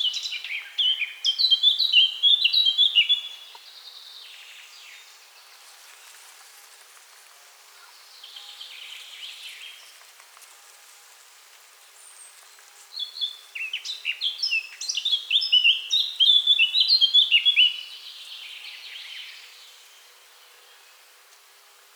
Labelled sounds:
Eurasian Blackcap (Sylvia atricapilla)
- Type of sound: song